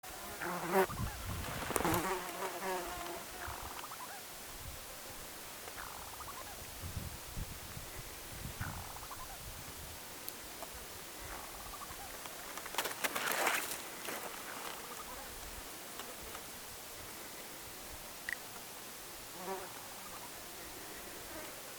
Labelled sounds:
Black-bellied Sandgrouse (Pterocles orientalis)
- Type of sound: flight call
- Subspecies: arenarius
- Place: Yrgyz District, Aktobe, Kazakhstan
- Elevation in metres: 120
- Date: 2014-05-17 07:00